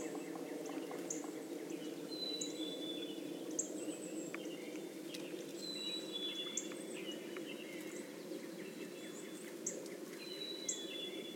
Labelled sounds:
Ruby-crowned Kinglet (Corthylio calendula)
- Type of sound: call